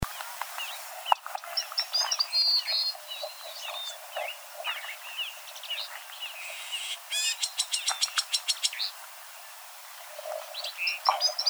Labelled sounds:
Blue-capped Cordon-bleu (Uraeginthus cyanocephalus)
- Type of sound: song
- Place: Babati, Arusha, Tanzania
- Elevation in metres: 950
- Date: 2011-11-19 11:05